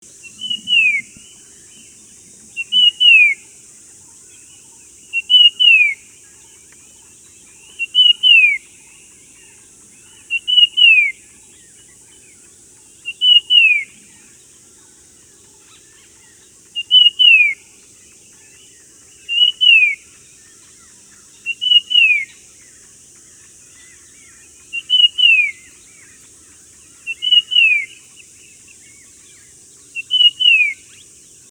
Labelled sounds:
Puff-throated Babbler (Pellorneum ruficeps)
- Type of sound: call
- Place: Bondla Wildlife Sanctuary, North Goa, Goa, India
- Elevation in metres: 320
- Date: 2011-05-21 07:30